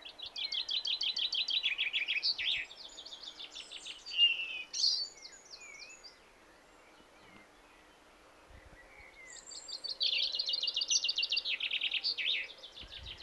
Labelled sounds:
Common Chaffinch (Fringilla coelebs)
- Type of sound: song